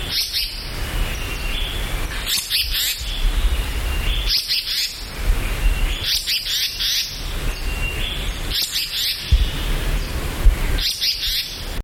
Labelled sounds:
Black-naped Monarch (Hypothymis azurea)